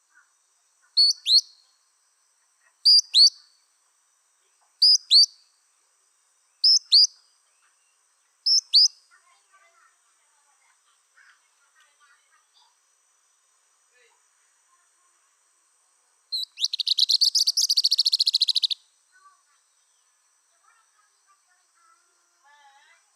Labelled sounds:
Hodgson's Hawk-Cuckoo (Hierococcyx nisicolor)
- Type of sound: song
- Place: Pak Sha O, Sai Kung District, New Territories, Hong Kong, China
- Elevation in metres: 70
- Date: 2020-04-19 19:00